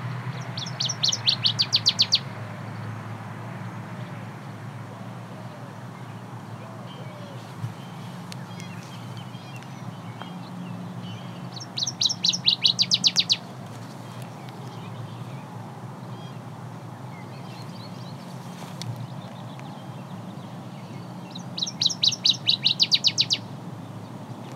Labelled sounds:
Northern Waterthrush (Parkesia noveboracensis)
- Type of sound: song